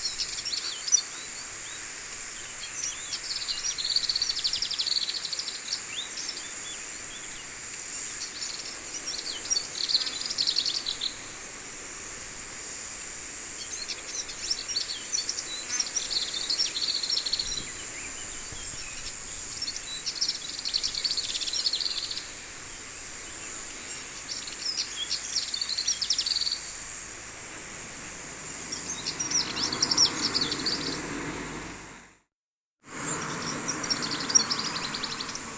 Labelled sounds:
Marmora's Warbler (Curruca sarda)
- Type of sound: song